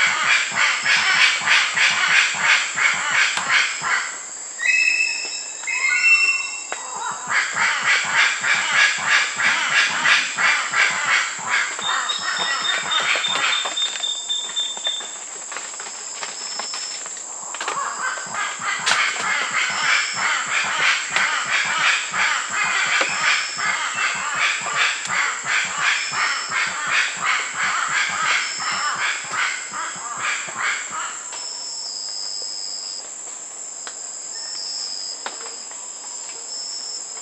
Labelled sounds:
Invisible Rail (Habroptila wallacii)
- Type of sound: song